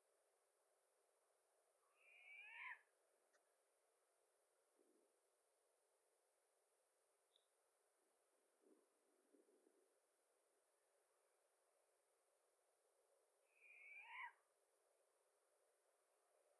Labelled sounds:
Short-eared Owl (Asio flammeus)
- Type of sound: call